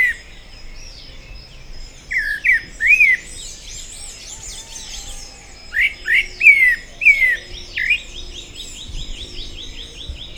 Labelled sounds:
Pale-breasted Thrush (Turdus leucomelas)
- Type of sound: song